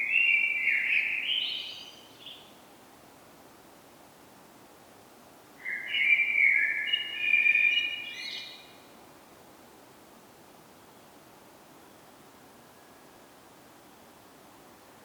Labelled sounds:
Common Blackbird (Turdus merula)
- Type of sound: song